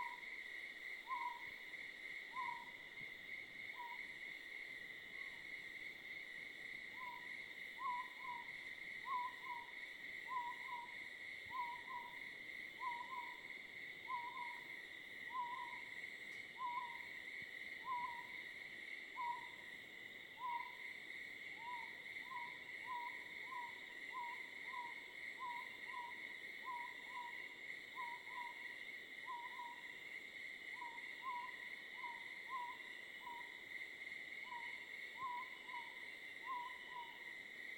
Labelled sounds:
Sao Tome Scops Owl (Otus hartlaubi)